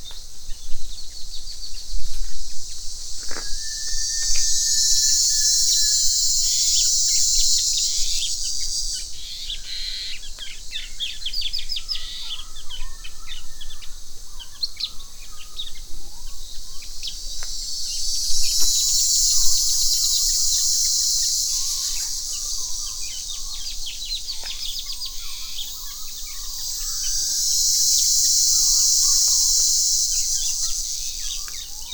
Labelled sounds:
Dot-winged Antwren (Microrhopias quixensis)
- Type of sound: call